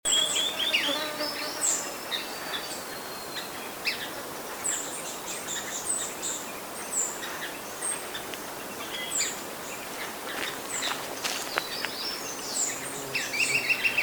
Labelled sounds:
Black-capped Piprites (Piprites pileata)
- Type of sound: call, song
- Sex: female, male
- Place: Itamonte, Itamonte, Minas Gerais, Brazil
- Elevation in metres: 1700
- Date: 2015-01-16 11:38